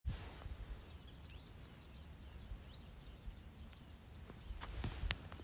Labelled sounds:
Bearded Reedling (Panurus biarmicus)
- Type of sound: call
- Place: Stjärnorp, Linköping Municipality, Östergötland County, Sweden
- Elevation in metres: 30
- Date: 2022-09-25 07:50